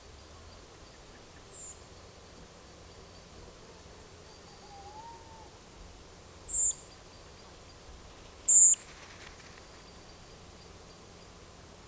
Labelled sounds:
Redwing (Turdus iliacus)
- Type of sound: nocturnal flight call
- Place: Tjele, Viborg Municipality, Central Denmark Region, Denmark
- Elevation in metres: 10
- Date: 2022-02-20 06:30